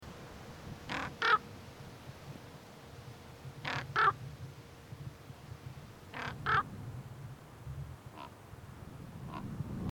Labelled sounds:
Northern Raven (Corvus corax)
- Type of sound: displaying bird
- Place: Otterswick, Yell, Shetland, United Kingdom
- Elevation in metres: 30
- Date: 2010-08-16